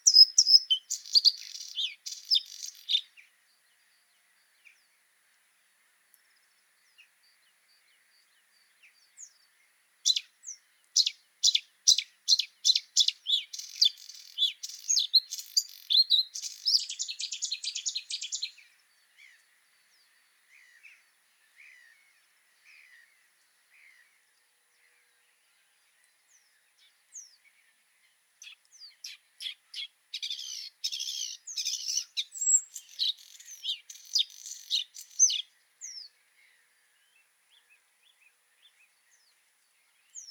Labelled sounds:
Bluethroat (Luscinia svecica)
- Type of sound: song